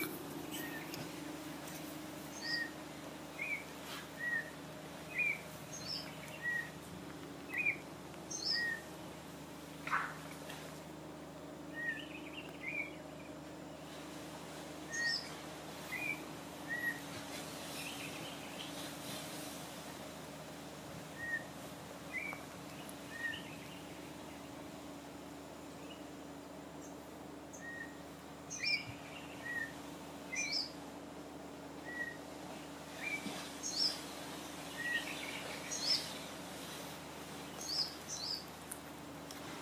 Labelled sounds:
Red-capped Robin-Chat (Cossypha natalensis)
- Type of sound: song
- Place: Chale Island, Kwale, Kenya
- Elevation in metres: 10
- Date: 2017-07-29 07:13